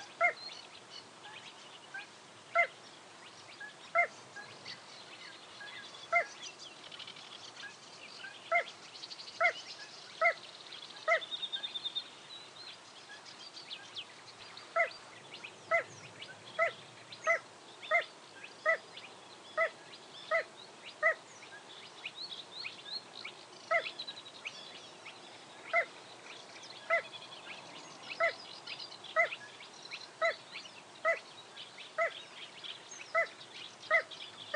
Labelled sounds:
Little Crake (Zapornia parva)
- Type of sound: song